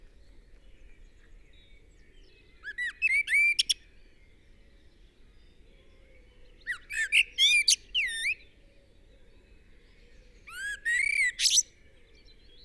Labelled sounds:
Common Blackbird (Turdus merula)
- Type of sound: song
- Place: Ryedale District (near Helperthorpe), North Yorkshire, England, United Kingdom
- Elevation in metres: 80
- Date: 2017-03-16 04:26